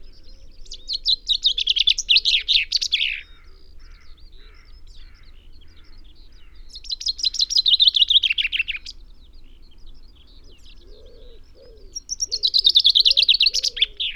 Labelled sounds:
Common Chaffinch (Fringilla coelebs)
- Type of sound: song